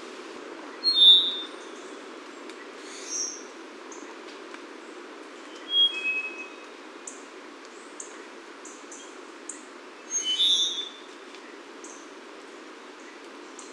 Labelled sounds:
Black-faced Solitaire (Myadestes melanops)
- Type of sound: song